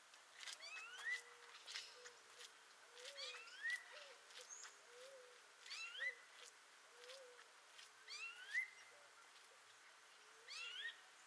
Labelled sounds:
Rufous-bellied Thrush (Turdus rufiventris)
- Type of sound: call
- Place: UCDB campus, Campo Grande, Mato Grosso do Sul, Brazil
- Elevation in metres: 650
- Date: 2017-04-08 17:00
- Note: Recording filtered. Urban setting (university campus parking lot)